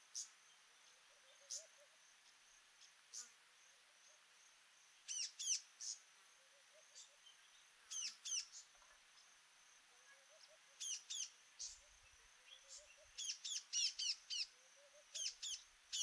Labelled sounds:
Singing Cisticola (Cisticola cantans)
- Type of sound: alarm call